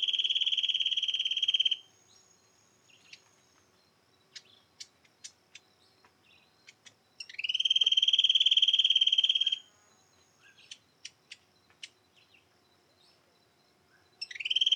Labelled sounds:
Trilling Gnatwren (Ramphocaenus melanurus)